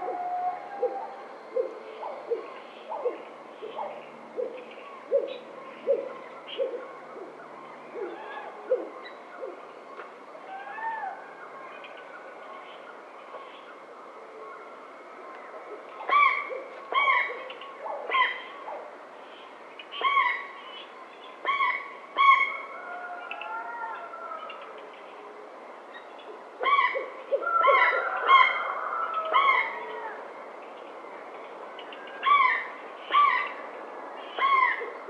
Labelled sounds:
Mottled Owl (Strix virgata)